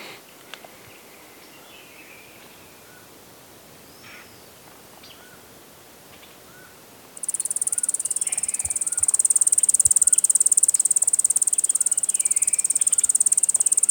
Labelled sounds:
Gilded Sapphire (Hylocharis chrysura)
- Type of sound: song